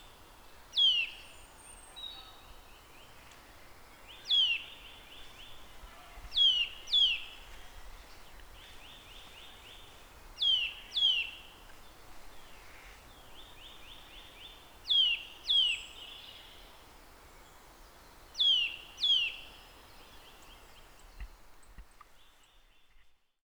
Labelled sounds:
Eurasian Nuthatch (Sitta europaea)
- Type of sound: song